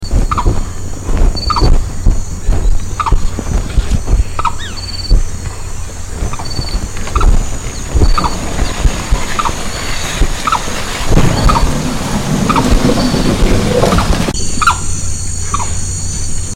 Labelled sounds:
Limpkin (Aramus guarauna)
- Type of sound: alarm call
- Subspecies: guarauna
- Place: Sani lodge, Napo, Ecuador
- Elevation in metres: 200
- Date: 2009-07-07